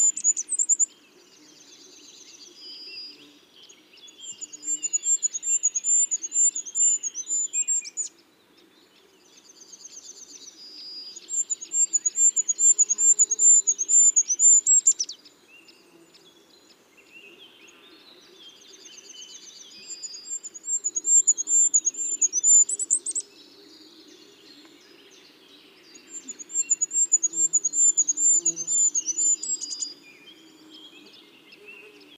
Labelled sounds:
Goldcrest (Regulus regulus)
- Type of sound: song